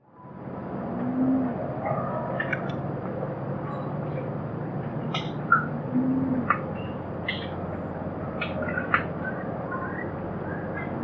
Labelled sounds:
White-crested Tiger Heron (Tigriornis leucolopha)
- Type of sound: song
- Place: Dassilam Serere, Fatick, Senegal
- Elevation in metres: 5
- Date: 2019-12-26 06:45
- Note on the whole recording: Distant bird singing pre-dawn. Two birds were responding to each other, very low frequency barely audible booming call, repeated every 5-6 seconds. The clicks and pops are oysters popping in the mangrove. Same as XC513666 and probably XC513664